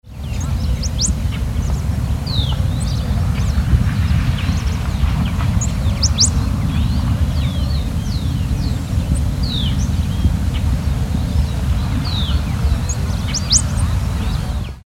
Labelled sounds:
Pampa Finch (Embernagra platensis)
- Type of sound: song
- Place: Argentina Salta: Vaqueros, 12 km N Salta, Argentina
- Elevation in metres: 1200
- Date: 2000-01-23 20:00